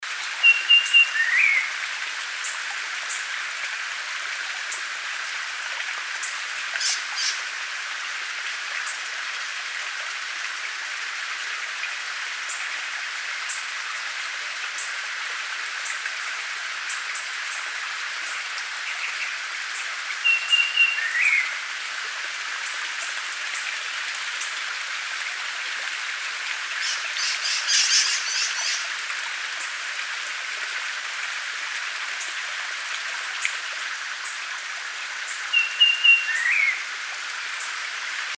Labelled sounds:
Philippine Bulbul (Hypsipetes philippinus)
- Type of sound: song
- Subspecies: saturatior
- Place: Maragusan (San Mariano) (near Maragusan), Compostela Valley, Davao Region, Philippines
- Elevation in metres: 750
- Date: 2020-02-11 17:55
- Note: Probably same bird as XC606177